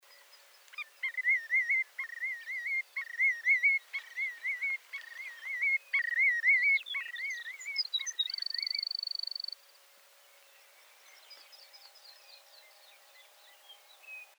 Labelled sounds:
Willet (Tringa semipalmata)
- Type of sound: display flight
- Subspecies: inornata
- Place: Bowdoin National Wildlife Refuge, Phillips Co., Montana, United States
- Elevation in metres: 600
- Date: 2014-06-06 07:47
- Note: single display song